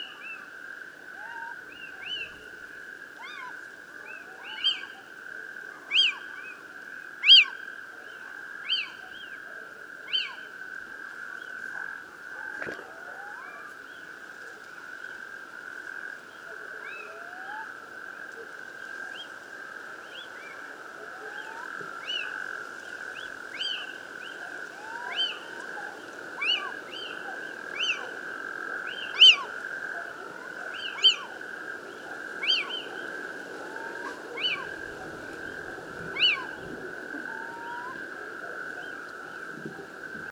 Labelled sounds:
Little Owl (Athene noctua)
- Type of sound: call